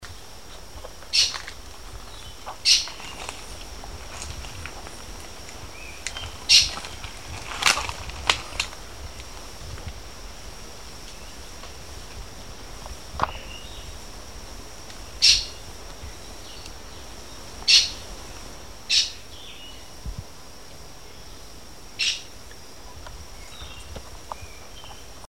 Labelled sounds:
Streak-capped Treehunter (Thripadectes virgaticeps)
- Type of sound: call
- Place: Reserva La Forzosa (Vereda Roble arriba), Anori, Antioquia, Colombia
- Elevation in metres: 1800
- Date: 2000-06-03 12:30